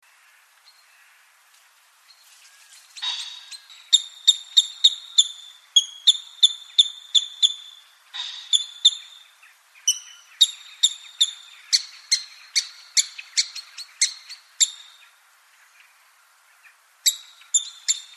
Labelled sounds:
Water Rail (Rallus aquaticus)
- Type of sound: call
- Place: Laarne, East Flanders, Flemish Region, Belgium
- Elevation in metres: 10
- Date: 2006-10-30 14:30
- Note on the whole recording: Locatie: Kalkense Meersen, Molenmeers, oude scheldearm met lage waterstand, rietvegetatie en loofbomen